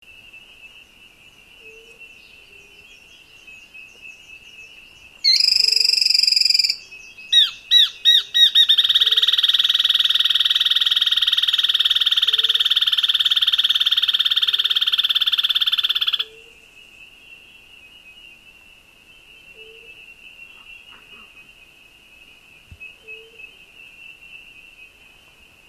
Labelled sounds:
Brown-rumped Tapaculo (Scytalopus latebricola)
- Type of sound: song
- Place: above RNA El Dorado, Sierra de Santa Marta, Magdalena, Colombia
- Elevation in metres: 2550
- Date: 2010-02-08 09:30